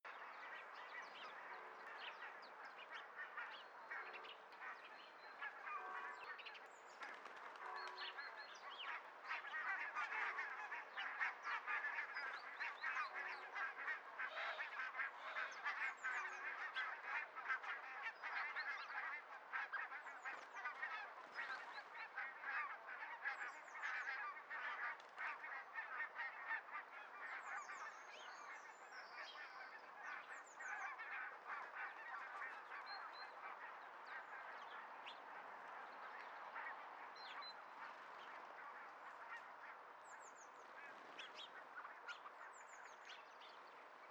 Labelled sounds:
Barnacle Goose (Branta leucopsis)
- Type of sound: flight call
- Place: Ten Boer, Ten Boer, Groningen, Netherlands
- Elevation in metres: 0
- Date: 2016-11-05 09:59